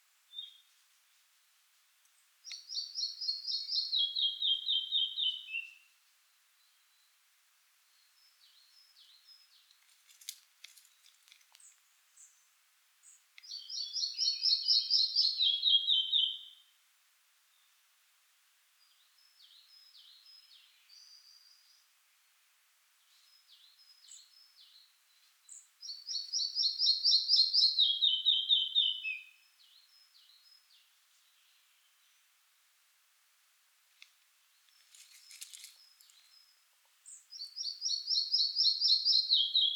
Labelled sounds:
Red-breasted Flycatcher (Ficedula parva)
- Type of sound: song
- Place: Bieszczadzki NP, (near Moczarne), Lesko County, Podkarpackie Voivodeship, Poland
- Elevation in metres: 1000
- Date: 2020-05-20 13:10
- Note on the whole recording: beech forest